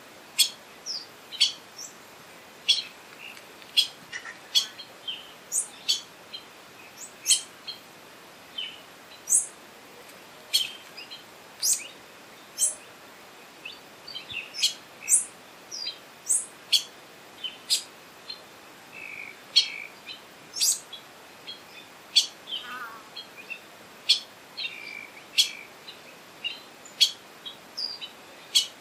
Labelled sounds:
White-lined Tanager (Tachyphonus rufus)